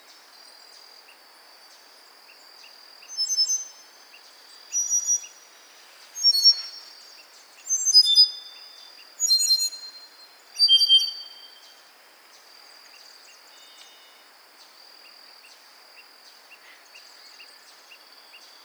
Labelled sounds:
Andean Solitaire (Myadestes ralloides)
- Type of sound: song